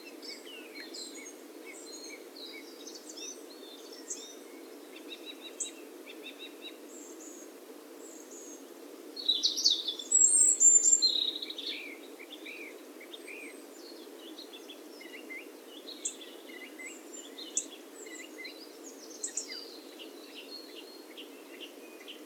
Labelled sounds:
European Robin (Erithacus rubecula)
- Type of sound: song